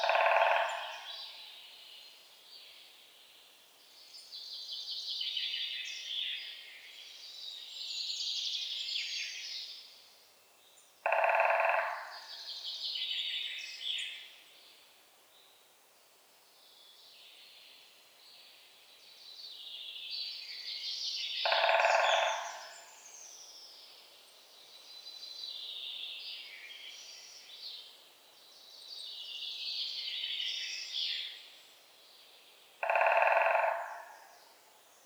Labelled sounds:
Great Spotted Woodpecker (Dendrocopos major)
- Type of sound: drumming